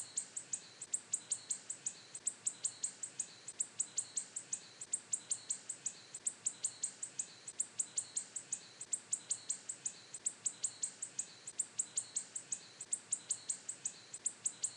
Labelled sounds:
Wood Warbler (Phylloscopus sibilatrix)
- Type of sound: song